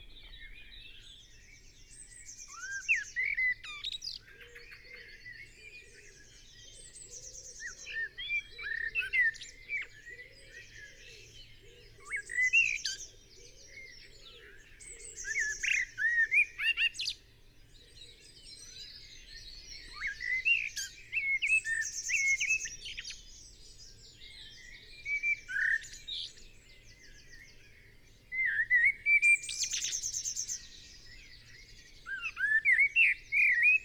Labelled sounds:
Common Blackbird (Turdus merula)
- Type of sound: song
- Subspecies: merula
- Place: Ryedale District (near Helperthorpe), North Yorkshire, England, United Kingdom
- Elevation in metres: 80
- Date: 2020-04-17 05:23